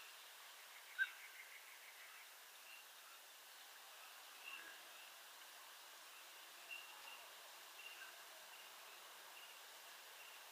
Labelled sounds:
Belding's Yellowthroat (Geothlypis beldingi)
- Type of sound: call